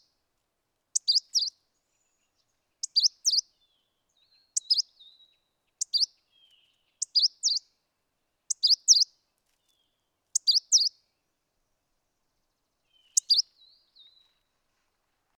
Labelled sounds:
Blyth's Leaf Warbler (Phylloscopus reguloides)